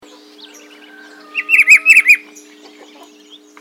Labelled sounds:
Rufous-browed Peppershrike (Cyclarhis gujanensis)
- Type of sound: song
- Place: Pico da Caledônia, Nova Friburgo, RJ, Brazil
- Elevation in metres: 1800
- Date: 2014-09-28 09:55
- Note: One loud strophe of song, from bird in residential neighborhood along roadside on way up to Pico. Noise below 100 Hz filtered